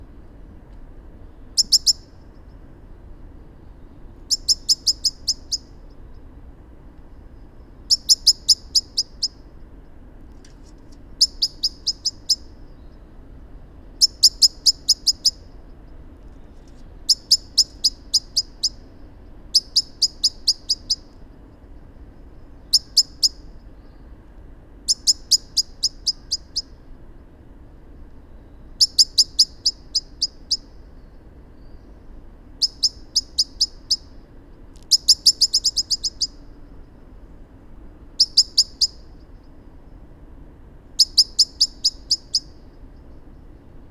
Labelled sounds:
Common Blackbird (Turdus merula)
- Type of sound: call
- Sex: male
- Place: Toulouse, Haute-Garonne, Languedoc-Roussillon Midi-Pyrénées, France
- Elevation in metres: 140
- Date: 2016-11-27 08:00
- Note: Recorded with Tascam DR05 and amplified parabole Wildtronics, mono model - 31 - TOULOUSE, le 27 novembre 2016 8h00, Bazacle, on a roof